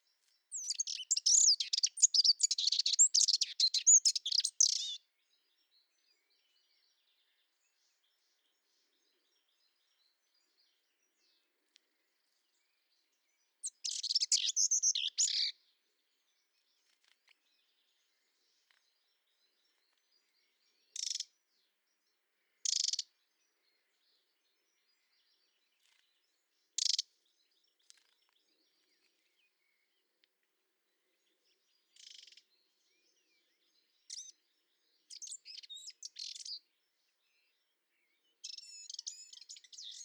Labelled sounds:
Moltoni's Warbler (Curruca subalpina)